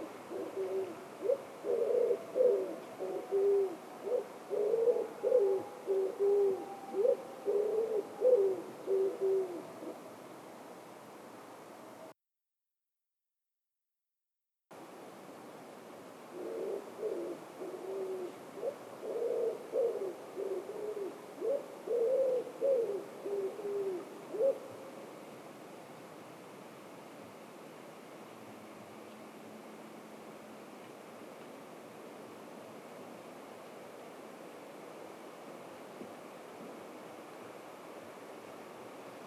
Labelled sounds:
Common Wood Pigeon (Columba palumbus)
- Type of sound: song